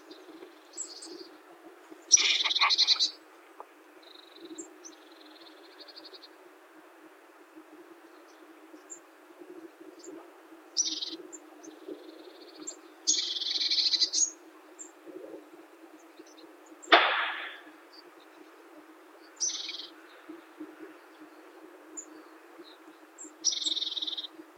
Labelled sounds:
Eurasian Blue Tit (Cyanistes caeruleus)